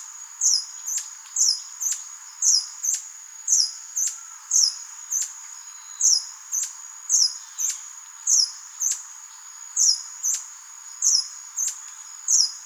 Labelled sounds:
Buff-bellied Hermit (Phaethornis subochraceus)
- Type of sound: song